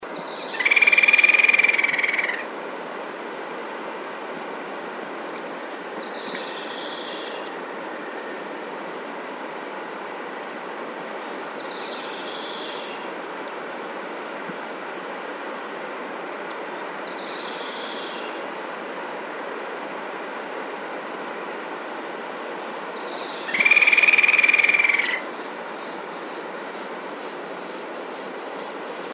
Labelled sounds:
Andean Flicker (Colaptes rupicola)
- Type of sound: song
- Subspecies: puna
- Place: Runatullo, Junín, Peru
- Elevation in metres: 3850
- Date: 2008-05-03 06:44